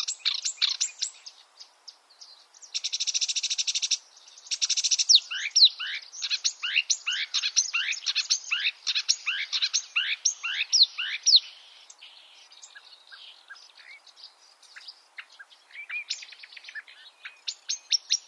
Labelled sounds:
Marsh Warbler (Acrocephalus palustris)
- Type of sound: song